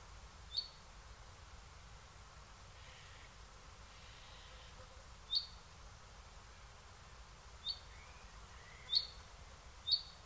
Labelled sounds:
Common Chaffinch (Fringilla coelebs)
- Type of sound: call